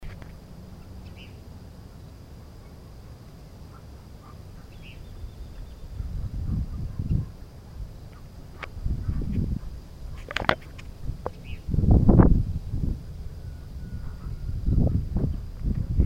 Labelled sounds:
Cassin's Kingbird (Tyrannus vociferans)
- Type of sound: call
- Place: Cerro de Hula, Honduras
- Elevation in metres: 1500
- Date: 2015-12-16 14:00